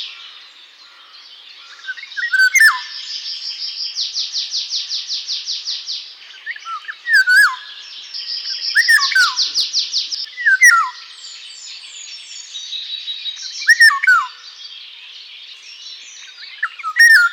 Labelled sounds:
Eurasian Golden Oriole (Oriolus oriolus)
- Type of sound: song